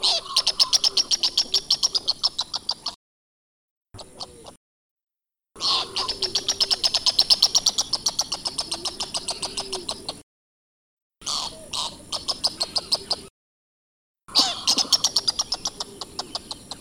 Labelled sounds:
Northern Jacana (Jacana spinosa)
- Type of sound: call
- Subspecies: spinosa
- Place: Guarumal, Alanje, Provincia de Chiriquí, Panama
- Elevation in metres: 0
- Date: 2018-07-10 17:43